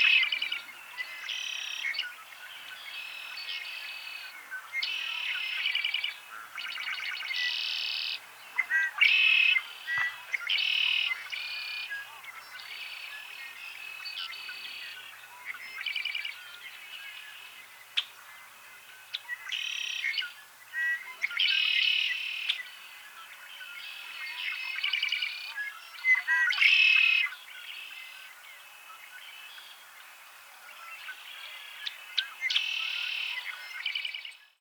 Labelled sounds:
Red-winged Blackbird (Agelaius phoeniceus)